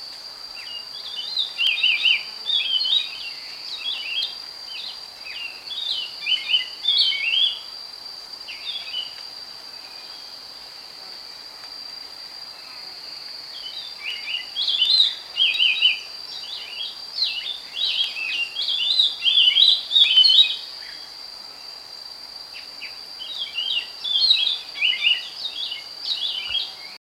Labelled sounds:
Puff-backed Bulbul (Euptilotus eutilotus)
- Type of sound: song
- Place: Ban Bang Thieo, Khao Nor Chuchi, Krabi, Thailand
- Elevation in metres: 80
- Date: 2002-04-10